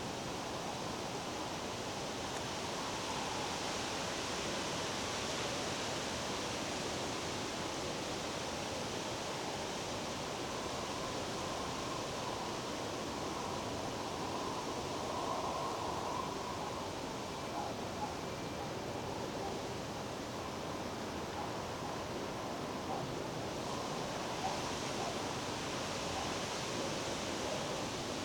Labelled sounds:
Common Crane (Grus grus)